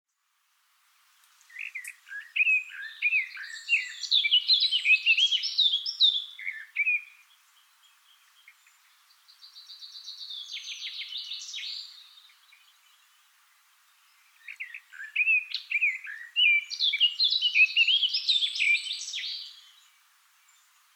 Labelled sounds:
Eurasian Blackcap (Sylvia atricapilla)
- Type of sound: imitation, song
- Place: Zeedennen, Meijendel, Wassenaar, ZH, Netherlands
- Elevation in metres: 4
- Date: 2014-05-23 07:55